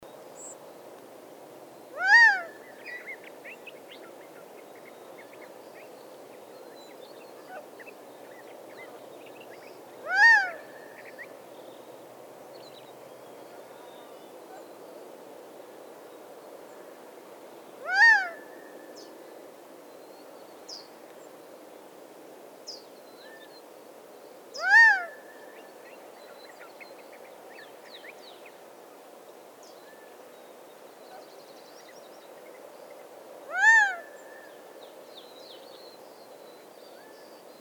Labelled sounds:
Gambel's Quail (Callipepla gambelii)
- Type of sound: call
- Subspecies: gambelii
- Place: Madera Reserve, Green Valley, Pima County, Arizona, United States
- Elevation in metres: 900
- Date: 2018-04-04 08:51